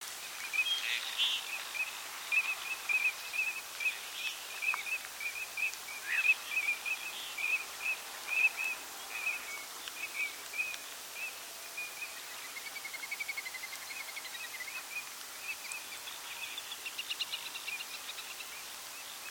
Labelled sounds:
Eurasian Teal (Anas crecca)
- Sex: male
- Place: Police, Województwo zachodniopomorskie, Poland
- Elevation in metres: 0
- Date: 2019-03-01 10:00